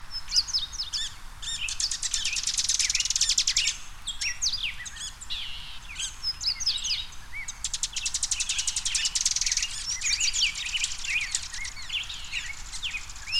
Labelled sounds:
Striped Sparrow (Oriturus superciliosus)
- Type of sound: song
- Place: La Cima, Distrito F, Mexico
- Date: 2003-04-18 07:00
- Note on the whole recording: ID certainty 100%. (Archiv. tape 169 side A track 16 seq. A)